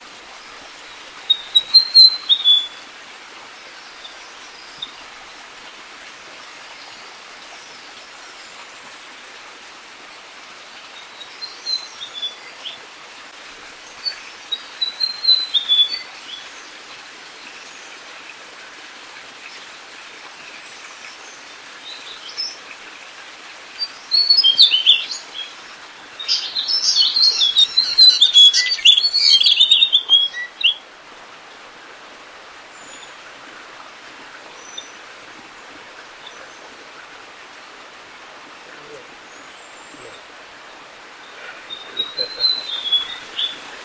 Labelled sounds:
Rufous-tailed Fantail (Rhipidura phoenicura)
- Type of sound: song
- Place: Gunung Gede National Park, Java, Indonesia
- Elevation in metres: 1800
- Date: 2014-09-30 07:00